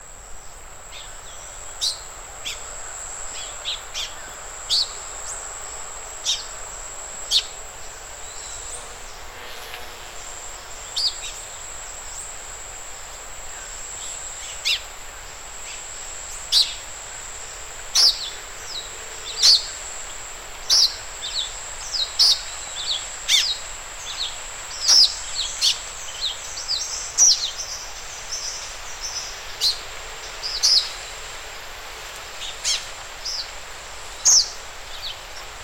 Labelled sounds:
Crimson-backed Tanager (Ramphocelus dimidiatus)
- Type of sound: call
- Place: San Juan de Colon, Tachira 200 -, Venezuela
- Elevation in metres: 300
- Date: 1996-12-20 16:00